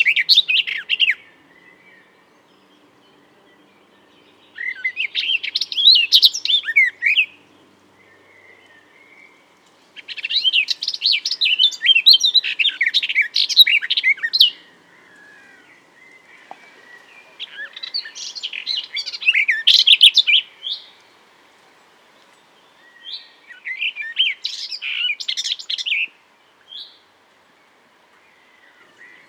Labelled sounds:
Garden Warbler (Sylvia borin)
- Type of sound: song